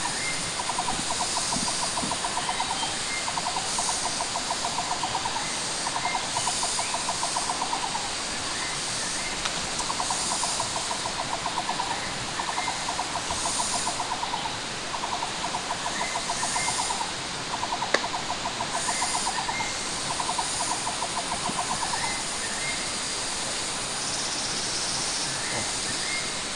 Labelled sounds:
Chinese Barbet (Psilopogon faber)
- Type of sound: song
- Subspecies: sini
- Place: Jiuliushan NR, Jiangxi, China
- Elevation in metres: 400
- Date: 2017-05-02 15:00